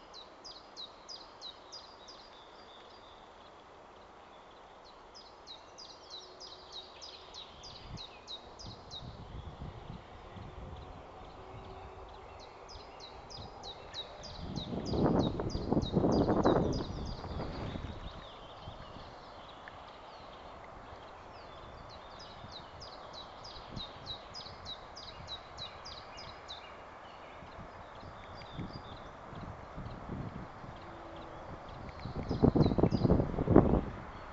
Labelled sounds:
Common Chiffchaff (Phylloscopus collybita)
- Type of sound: song